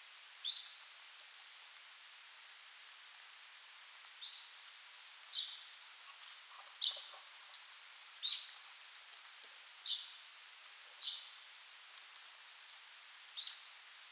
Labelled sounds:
Eurasian Crag Martin (Ptyonoprogne rupestris)